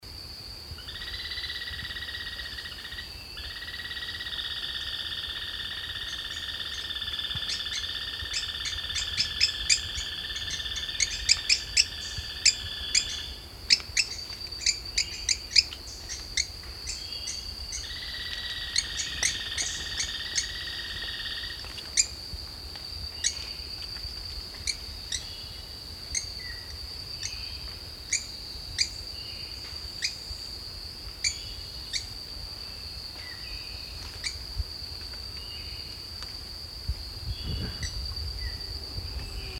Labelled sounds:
White-lored Warbler (Myiothlypis conspicillata)
- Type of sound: call
- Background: Scytalopus sanctaemartae (song)
- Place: Magdalena: San Lorenzo ridge, Sierra Nevada de Santa Marta, Colombia
- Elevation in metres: 1800
- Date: 2007-02-07 17:28
- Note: Humid forest. Krabbe (2008) cut 3. Tape reference: B 625-636